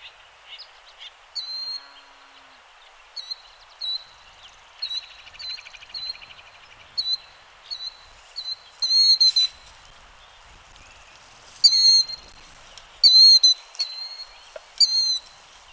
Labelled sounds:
Killdeer (Charadrius vociferus)
- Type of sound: call